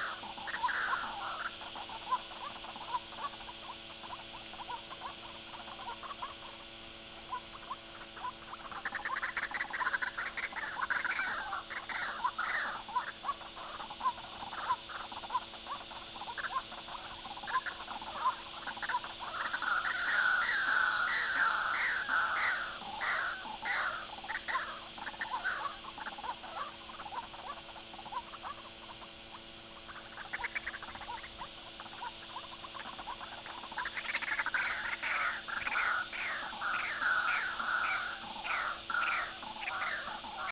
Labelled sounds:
White-breasted Waterhen (Amaurornis phoenicurus)
- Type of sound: song